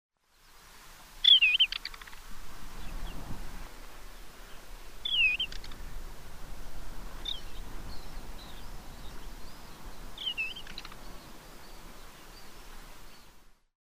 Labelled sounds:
Desert Wheatear (Oenanthe deserti)
- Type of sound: song
- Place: Sharyn canyon area, Kazakhstan
- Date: 2023-05-19 12:00